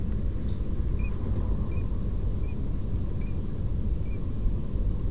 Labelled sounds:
Eurasian Teal (Anas crecca)
- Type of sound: flight call, nocturnal flight call
- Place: Great Britain (near Hunmanby), North Yorkshire, England, United Kingdom
- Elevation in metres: 60
- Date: 2021-04-06 21:18